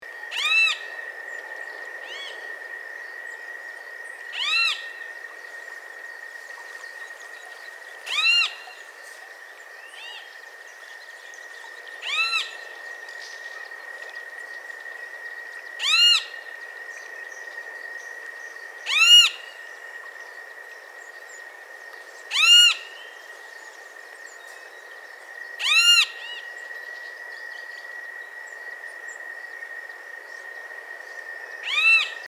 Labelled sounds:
Great Kiskadee (Pitangus sulphuratus)
- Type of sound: call
- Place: Rio Guanabano, Chiriqui Province, Panama
- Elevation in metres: 5
- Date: 2009-03-22 17:20